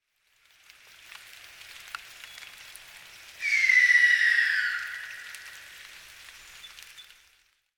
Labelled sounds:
Greater Sooty Owl (Tyto tenebricosa)
- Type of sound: song
- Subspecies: tenebricosa
- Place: Jenolan, New South Wales, Australia
- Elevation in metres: 850
- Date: 2013-11-26 05:30